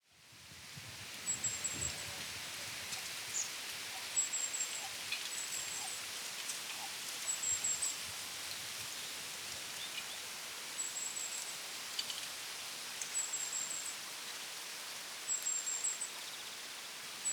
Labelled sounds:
Long-tailed Tit (Aegithalos caudatus)
- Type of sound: call, song
- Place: Entroncamento da Ribeira da Assêca e Pego do Inferno, Tavira, Faro, Portugal
- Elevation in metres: 10
- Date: 2022-04-01 18:38